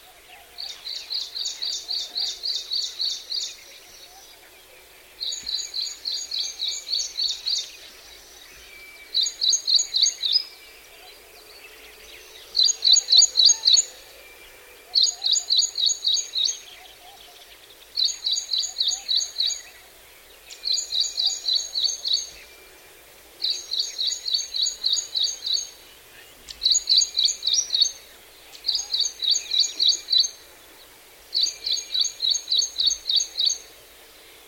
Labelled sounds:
Ashy Prinia (Prinia socialis)
- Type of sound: flight call, song
- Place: Corbett NP, Uttaranchal, India
- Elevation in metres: 600
- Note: Old recording from Corbett NP. All suggestions are welcome!